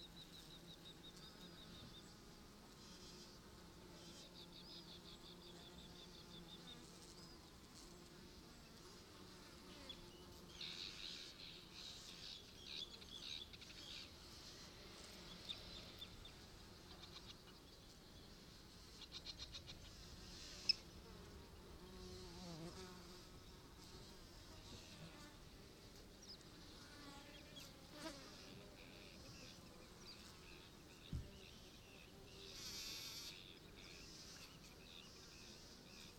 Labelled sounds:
Arctic Tern (Sterna paradisaea)